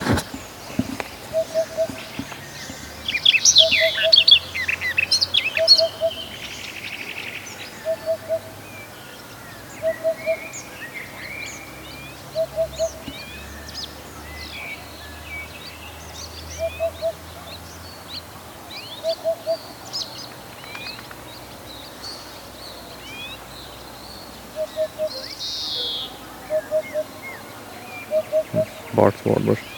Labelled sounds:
Eurasian Hoopoe (Upupa epops)
- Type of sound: song
- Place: Dedoplis Tskaro, Kakheti, Georgia
- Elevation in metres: 850
- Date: 2023-05-16 12:00